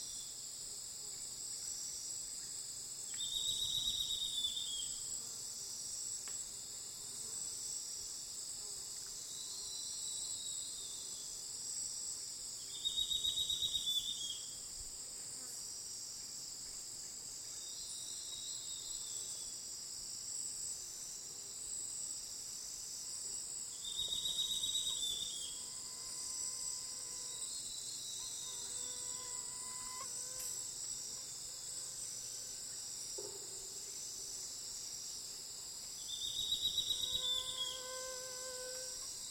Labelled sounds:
Ferruginous-backed Antbird (Myrmoderus ferrugineus)
- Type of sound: song